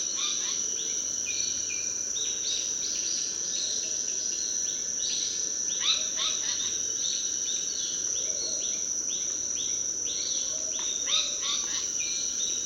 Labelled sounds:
Japanese Paradise Flycatcher (Terpsiphone atrocaudata)